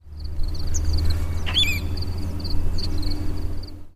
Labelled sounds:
Pacific Golden Plover (Pluvialis fulva)
- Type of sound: alarm call
- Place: Hilf - water treatment plant, Oman
- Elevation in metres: 10
- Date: 2014-10-06 08:00
- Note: Single call from bird flying up from edge of sewage pool